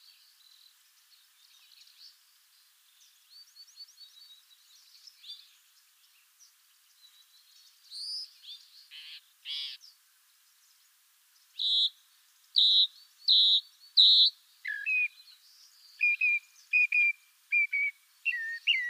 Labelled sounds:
Northern Mockingbird (Mimus polyglottos)
- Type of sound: song